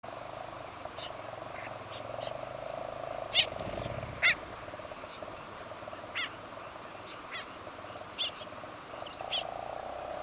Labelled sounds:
Pin-tailed Snipe (Gallinago stenura)
- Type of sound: flight call
- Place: Sibirtsevo, Chernigovskiy rayon, Primorskiy kray, Russian Federation
- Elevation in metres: 70
- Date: 2015-05-01 22:30